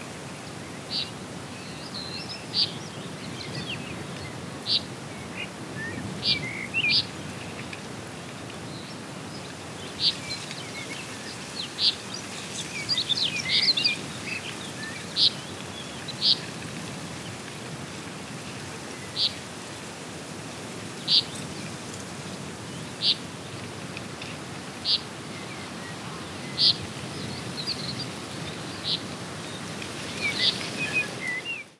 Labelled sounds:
Corn Bunting (Emberiza calandra)
- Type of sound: call